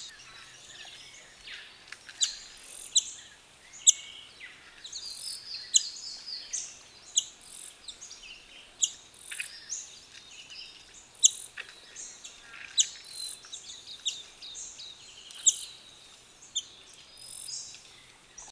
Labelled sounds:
Strong-billed Honeyeater (Melithreptus validirostris)
- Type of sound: call